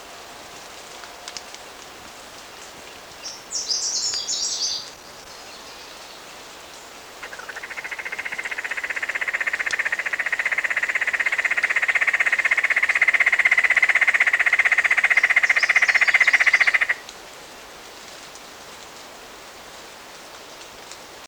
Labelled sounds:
Red-fronted Coua (Coua reynaudii)